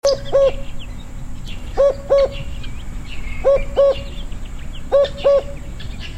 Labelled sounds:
African Cuckoo (Cuculus gularis)
- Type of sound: song
- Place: Okaukuejo, Namibia
- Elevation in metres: 1100
- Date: 2009-11-16 6:31